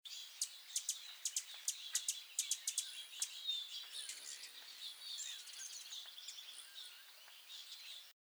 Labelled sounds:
Allen's Hummingbird (Selasphorus sasin)
- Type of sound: call
- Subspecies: sasin
- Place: Portal, Arizona, United States
- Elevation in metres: 1400
- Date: 2011-07-10 13:08
- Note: adult male; rare fall migrant in this area; 1st recording of this individual